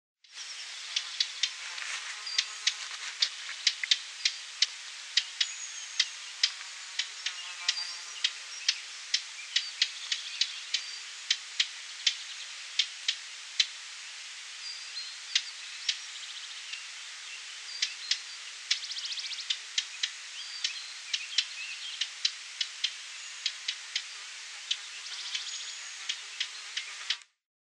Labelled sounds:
Subalpine Warbler (Sylvia cantillans)
- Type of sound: Call
- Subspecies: cantillans
- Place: Spain Nocito, Nueno, Spain
- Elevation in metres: 975
- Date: 2012-07-19 7:00